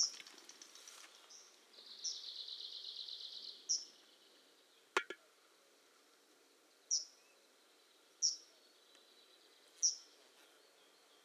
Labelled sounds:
Arctic Warbler (Phylloscopus borealis)
- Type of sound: call